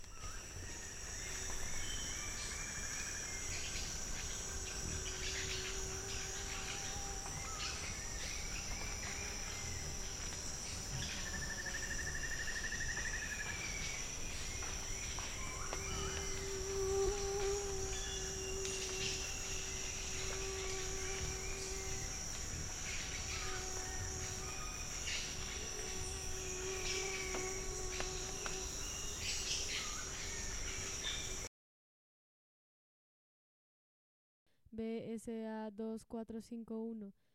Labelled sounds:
Scaly-breasted Woodpecker (Celeus grammicus)
- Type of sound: song
- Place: Caquetá, Solano, PNN Chiribiquete, Cuñaré, Colombia
- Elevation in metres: 350
- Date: 2000-01-11